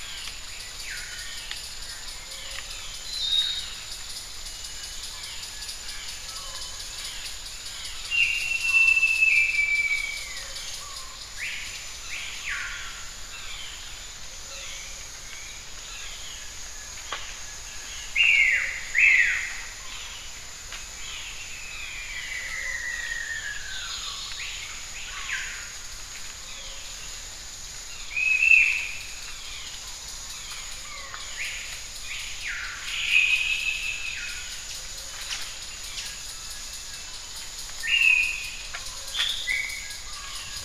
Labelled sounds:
Lawrence's Thrush (Turdus lawrencii)
- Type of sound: song